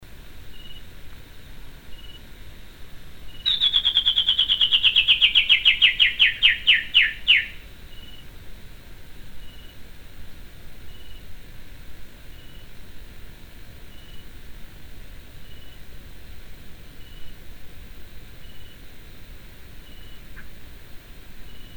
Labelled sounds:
White-bellied Antbird (Myrmeciza longipes)
- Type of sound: song
- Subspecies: boucardi
- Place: Icononzo (carretera a Melgar), Tolima, Colombia
- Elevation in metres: 1500
- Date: 2000-07-27 09:50